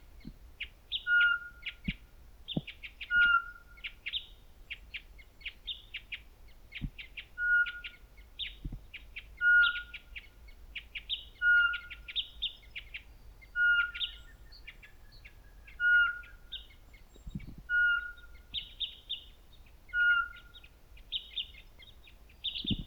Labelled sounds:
Parrot Crossbill (Loxia pytyopsittacus)
- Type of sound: alarm call
- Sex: female
- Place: Uppsala, Uppsala län, Sweden
- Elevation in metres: 60
- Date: 2022-03-13 08:00
- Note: Was very uppset with a male pygmy owl who was singing in a nearby tree